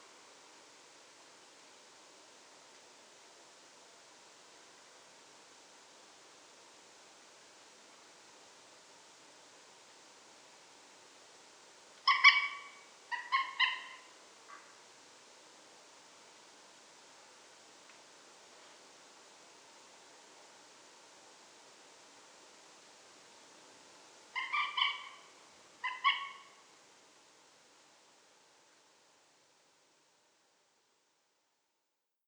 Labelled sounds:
Common Moorhen (Gallinula chloropus)